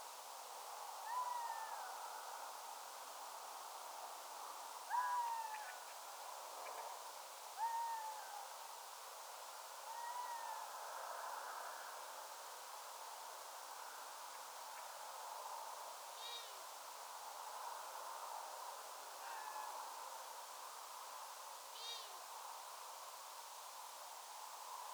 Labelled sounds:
Long-eared Owl (Asio otus)
- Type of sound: song